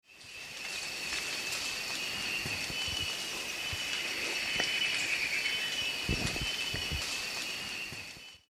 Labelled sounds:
Black-capped Antwren (Herpsilochmus atricapillus)
- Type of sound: song
- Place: Brasilia, Federal District, Brazil
- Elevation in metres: 1100
- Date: 2013-11-06 08:00